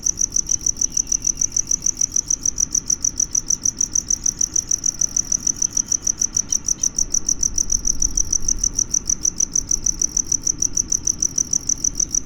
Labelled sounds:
Indian House Cricket (Gryllodes sigillatus)